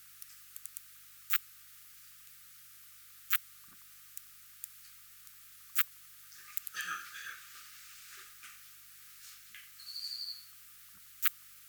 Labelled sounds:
Sickle-bearing Bush-cricket (Phaneroptera falcata)
- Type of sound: calling song